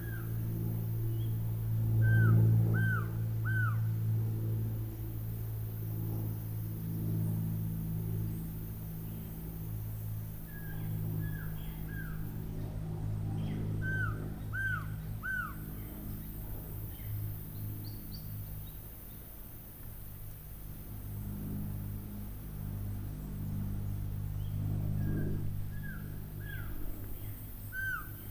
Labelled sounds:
Black-throated Trogon (Trogon rufus)
- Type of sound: song